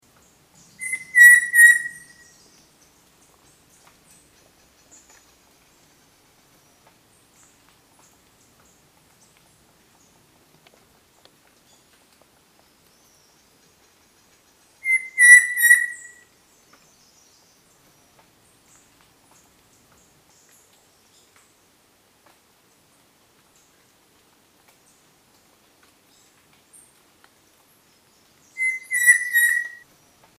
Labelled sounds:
Yellow-breasted Antpitta (Grallaria flavotincta)
- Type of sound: song
- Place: Mindo, Pichincha, Ecuador
- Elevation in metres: 1900
- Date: 2020-02-26 08:00